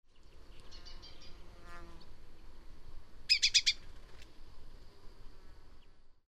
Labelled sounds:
Common Chaffinch (Fringilla coelebs)
- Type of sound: call
- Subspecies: moreletti
- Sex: male
- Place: Pico Bartolomeu, Povoação, Azores, Portugal
- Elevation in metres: 800
- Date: 2023-09-09 10:00
- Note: Call typical of bird perched in bush or tree top, as here